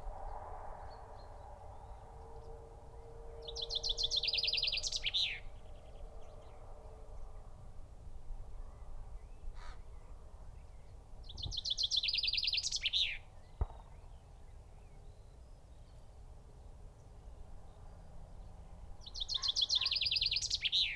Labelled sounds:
Common Chaffinch (Fringilla coelebs)
- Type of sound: song